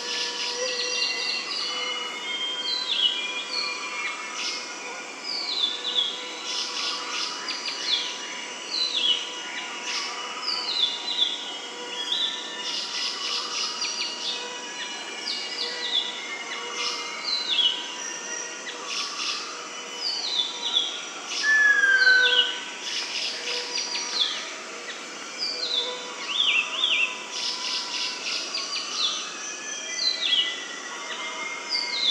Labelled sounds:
Sunda Frogmouth (Batrachostomus cornutus)
- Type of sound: call